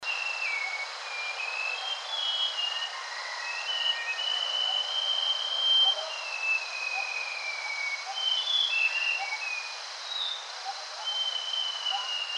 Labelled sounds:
Black Shama (Copsychus cebuensis)
- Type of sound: song
- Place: Nug-As Forest, Alcoy, Cebu, Central Visayas, Philippines
- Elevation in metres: 750
- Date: 2020-02-29 08:35